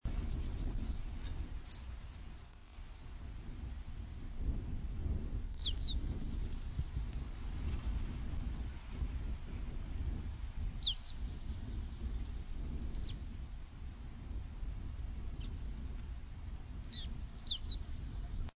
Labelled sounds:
Pearly-bellied Seedeater (Sporophila pileata)
- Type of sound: song
- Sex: male
- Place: Arroyo Sará, Itapúa Department, Paraguay
- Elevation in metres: 280
- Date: 2002-01-22 17:30
- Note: Songs of a solitary male seedeater found in natural grassland and marsh vegetation